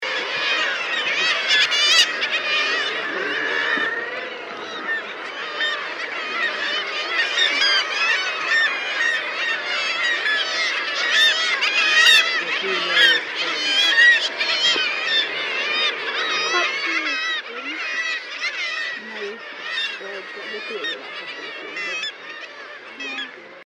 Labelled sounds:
Black-legged Kittiwake (Rissa tridactyla)
- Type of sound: call
- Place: Bempton Cliffs, Flamborough Head, Northumberland, United Kingdom
- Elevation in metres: 40
- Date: 2016-06-12 12:00